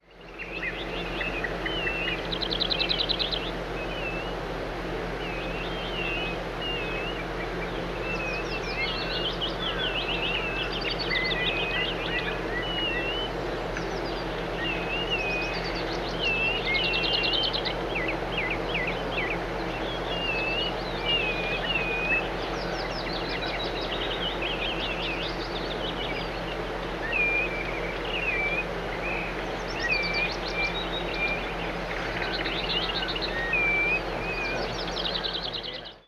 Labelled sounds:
Grey Plover (Pluvialis squatarola)
- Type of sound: flight call
- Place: Hanko, Hangon lintuasema, Finland
- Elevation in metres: 100
- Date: 2020-05-27 05:00
- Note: Migrating flock